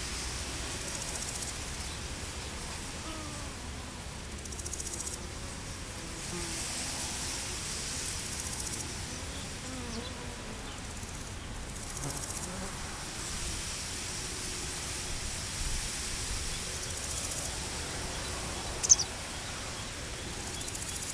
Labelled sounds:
Chrysochraon dispar
- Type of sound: calling song